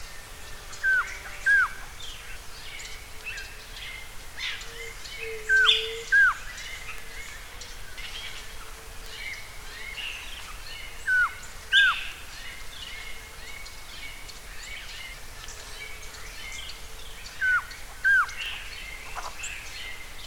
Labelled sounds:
Collared Trogon (Trogon collaris)
- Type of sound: song
- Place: Pluma Hidalgo, Oaxaca, Mexico
- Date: 2001-03-14 07:00
- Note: ID certainty 100%. (Archiv. tape 122 side A track 39 seq. C)